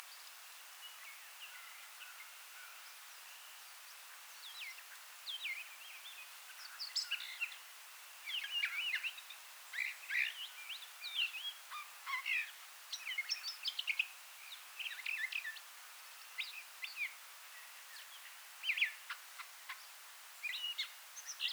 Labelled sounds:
Brown Thrasher (Toxostoma rufum)
- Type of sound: song
- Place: George Washington NF, Indian Grave Ridge, Area, Page County, Virginia, United States
- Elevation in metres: 260
- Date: 2023-03-30 12:03